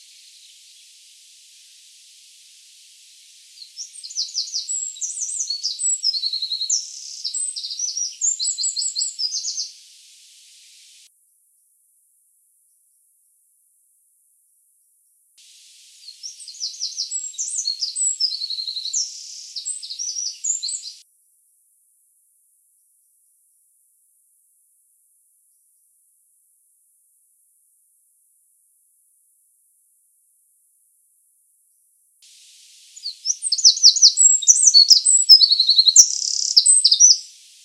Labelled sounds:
Eurasian Wren (Troglodytes troglodytes)
- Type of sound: song